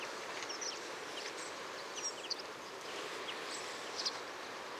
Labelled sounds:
White Wagtail (Motacilla alba)
- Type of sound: call, flight call
- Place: Lège-Cap-Ferret, Gironde, Nouvelle-Aquitaine, France
- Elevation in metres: 10
- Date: 2019-10-21 09:00